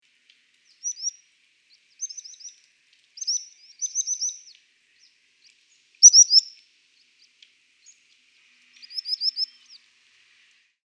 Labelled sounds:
Common Sandpiper (Actitis hypoleucos)
- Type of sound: call
- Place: De Blikken, Zeeland, Netherlands
- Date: 2011-08-02